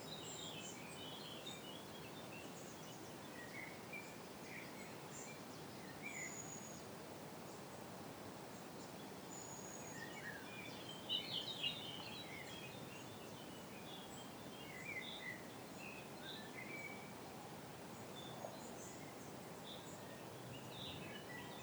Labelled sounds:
Spotted Flycatcher (Muscicapa striata)